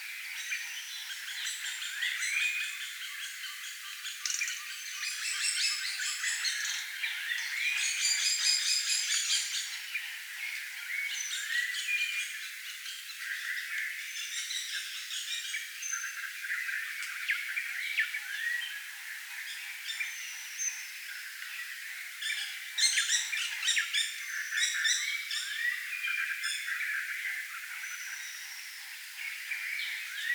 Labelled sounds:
Olive Woodpecker (Dendropicos griseocephalus)
- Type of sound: call
- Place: Suni camp, Chita Forest, southern Udzungwa Scarp, Tanzania
- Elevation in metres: 1502
- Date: 2019-07-14 06:47